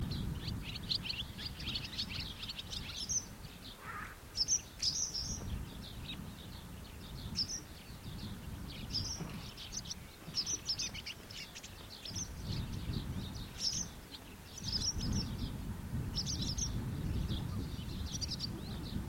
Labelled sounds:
Barn Swallow (Hirundo rustica)
- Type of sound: call
- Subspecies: tytleri
- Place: Baganuur, Ulaanbaatar, Mongolia
- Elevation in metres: 1300
- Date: 2017-05-31 18:00